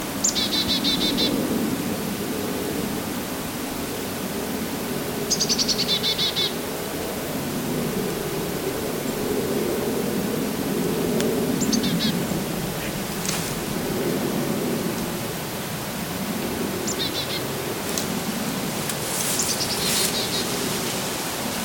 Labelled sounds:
Carolina Chickadee (Poecile carolinensis)
- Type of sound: call
- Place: Aberdeen Township (near Matawan), Middlesex County, New Jersey, United States
- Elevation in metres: 10
- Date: 2020-11-20 08:00